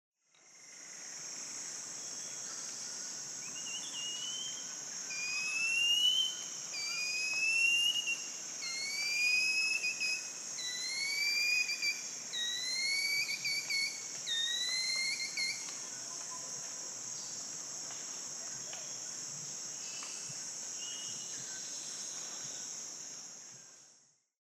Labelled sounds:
Long-tailed Woodcreeper (Deconychura longicauda)
- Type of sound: song
- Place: ZF2 km 34, 80km north of Manaus, Brazil
- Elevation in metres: 110
- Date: 2014-07-21 10:00